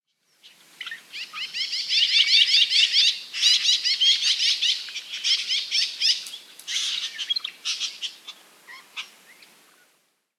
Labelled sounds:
Black-faced Woodswallow (Artamus cinereus)
- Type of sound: call
- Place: Tibooburra, New South Wales, Australia
- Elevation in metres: 170
- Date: 2016-09-06 08:00